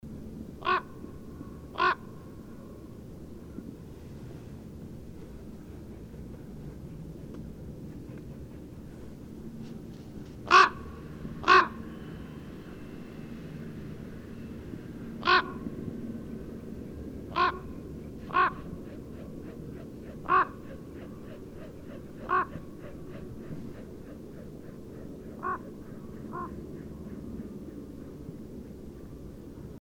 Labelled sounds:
Northern Raven (Corvus corax)
- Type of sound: call, wing beats
- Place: Regató, PN Montserrat, Spain
- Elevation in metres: 550
- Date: 2015-02-17 17:26